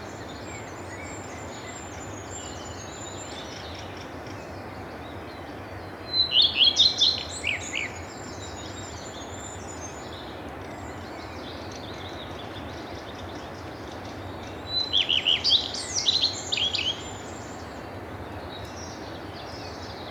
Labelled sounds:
Common Redstart (Phoenicurus phoenicurus)
- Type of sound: song